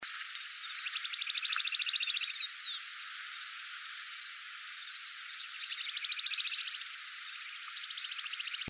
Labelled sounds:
Sharp-billed Canastero (Asthenes pyrrholeuca)
- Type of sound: song
- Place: Pedro Luro-Villarino-Buenos, Argentina
- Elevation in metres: 10
- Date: 2014-12-15 09:00
- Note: Grabado en un campo con arbustos bajos, pequeños Chañares, Piquillín, etc